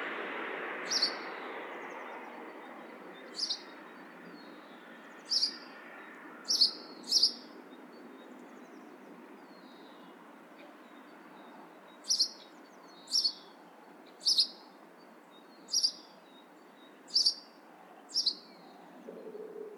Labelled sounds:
House Sparrow (Passer domesticus)
- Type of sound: call